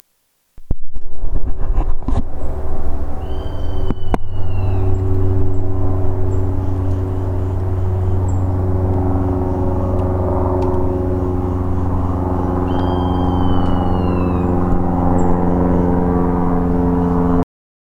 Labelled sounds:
Short-tailed Hawk (Buteo brachyurus)
- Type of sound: flight call, Screams and squeals, Alarm calls of several songbirds, airplane noise
- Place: Sugar Mill Ruins, New Smyrna Beach, Volusia County, Florida, United States
- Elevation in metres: 0
- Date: 2023-02-14 10:00